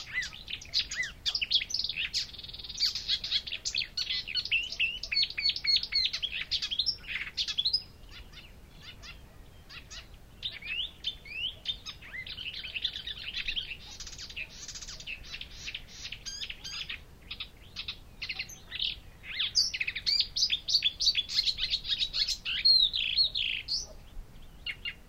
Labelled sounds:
Marsh Warbler (Acrocephalus palustris)
- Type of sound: song